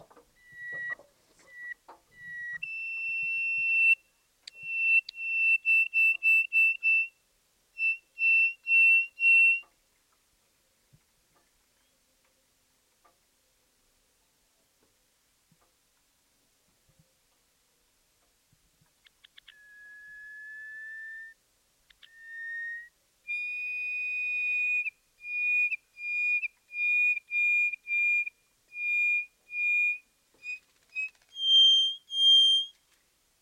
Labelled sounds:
Greater Hoopoe-Lark (Alaemon alaudipes)
- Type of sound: song
- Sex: male
- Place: Tata, Souss Massa, Morocco
- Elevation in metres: 700
- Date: 2019-02-05 09:25
- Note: song sitting on a bush (without flight)